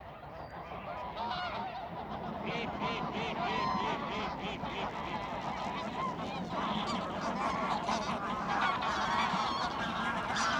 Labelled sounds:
Greylag Goose (Anser anser)
- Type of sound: call, flight call
- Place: Redhouse Reservoir, North Yorkshire, England, United Kingdom
- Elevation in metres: 10
- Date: 2023-09-27 07:00
- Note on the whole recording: calls from flock leaving roost; unmodified recording